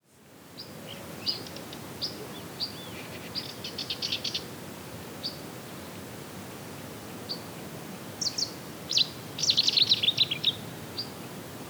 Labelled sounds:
European Pied Flycatcher (Ficedula hypoleuca)
- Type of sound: call
- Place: Junqueira--Sapal da Moita, Castro Marim, Faro, Portugal
- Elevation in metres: 0
- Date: 2022-09-11 07:33